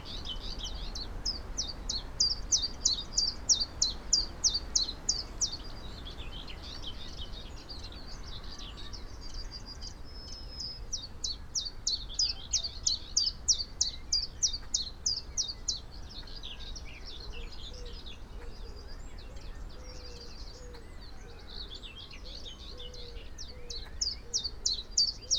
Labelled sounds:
Common Chiffchaff (Phylloscopus collybita)